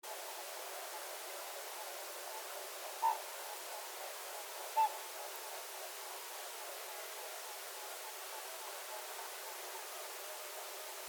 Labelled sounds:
Whooper Swan (Cygnus cygnus)
- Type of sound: flight call, wingbeats
- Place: Dolgaja rechka, Russian Federation
- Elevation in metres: 60
- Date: 2014-08-16 10:00